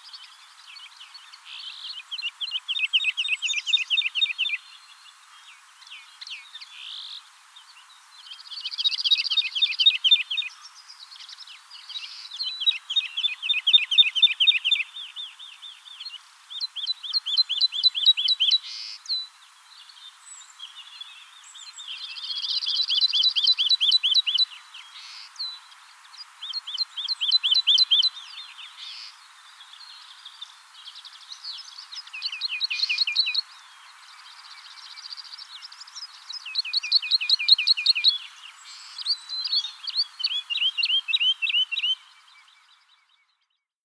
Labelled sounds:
Woodlark (Lullula arborea)
- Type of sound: song